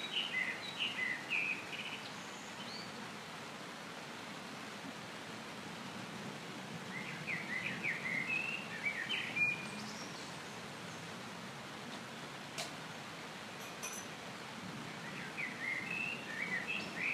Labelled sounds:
Common Blackbird (Turdus merula)
- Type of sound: song